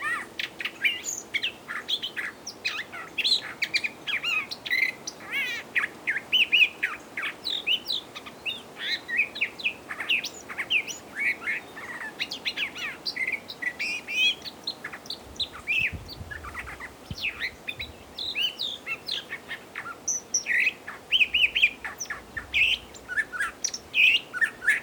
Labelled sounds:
Long-billed Thrasher (Toxostoma longirostre)
- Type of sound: song